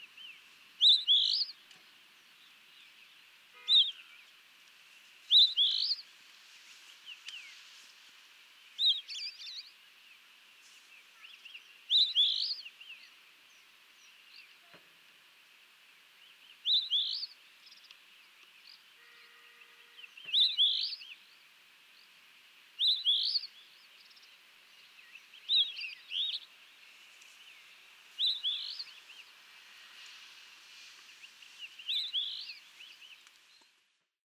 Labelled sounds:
Streaked Rosefinch (Carpodacus rubicilloides)
- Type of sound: song